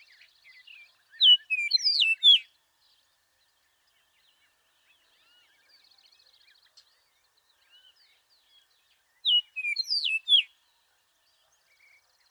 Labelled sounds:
Eastern Meadowlark (Sturnella magna)
- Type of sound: song